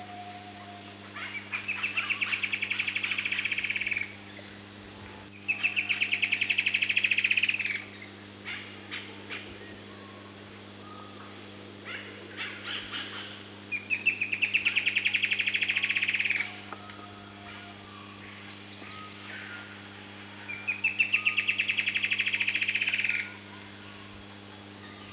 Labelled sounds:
Pygmy Antwren (Myrmotherula brachyura)
- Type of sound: call
- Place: Cocha Cashu Biological Station, Manu National Park, Peru
- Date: 2001-09-23